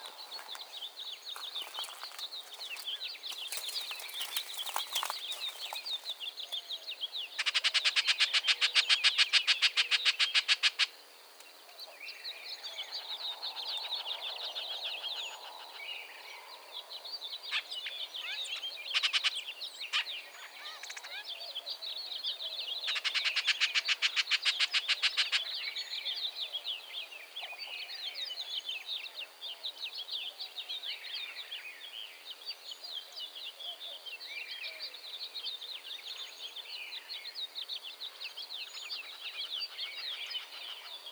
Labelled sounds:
Bullock's Oriole (Icterus bullockii)